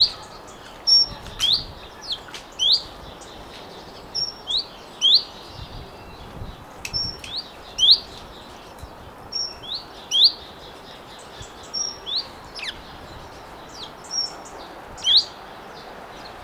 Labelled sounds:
Great Tit (Parus major)
- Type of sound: call
- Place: Great Britain (near Saint Mellons), Cardiff, Wales, United Kingdom
- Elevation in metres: 10
- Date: 2021-02-18 10:18